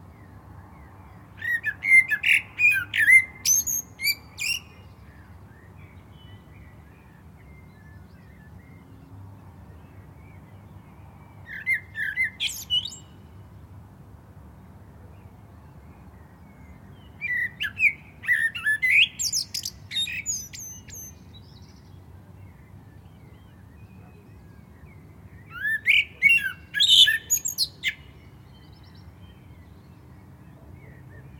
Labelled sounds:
Common Blackbird (Turdus merula)
- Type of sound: song